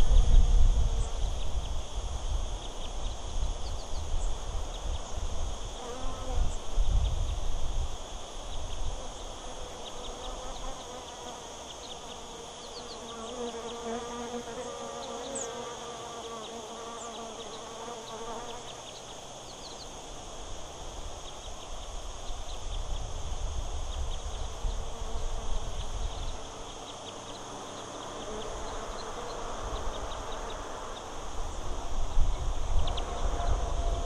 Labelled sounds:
Red Crossbill (Loxia curvirostra)